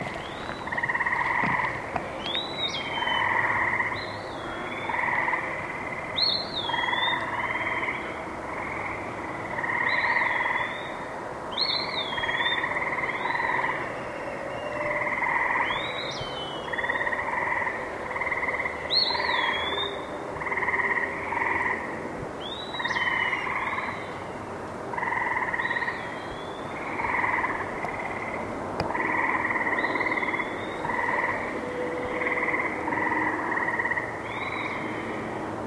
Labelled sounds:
Eastern Wood Pewee (Contopus virens)
- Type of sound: call
- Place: Quarry Road, Waterville, Kennebec County, Maine, United States
- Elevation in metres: 50
- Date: 2016-06-21 21:01